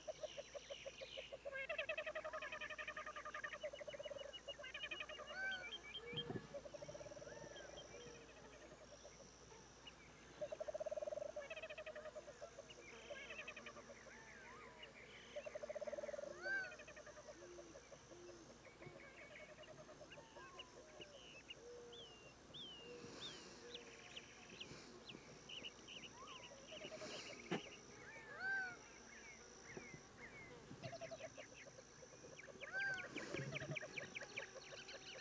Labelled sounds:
Lesser Nighthawk (Chordeiles acutipennis)